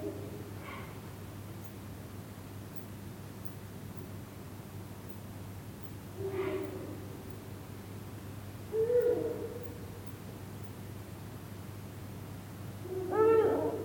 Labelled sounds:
Eurasian Eagle-Owl (Bubo bubo)